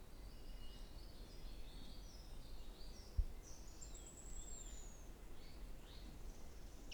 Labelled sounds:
Green-and-black Fruiteater (Pipreola riefferii)
- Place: Villamaría, Caldas, Colombia
- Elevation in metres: 2400
- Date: 2021-01-15 06:00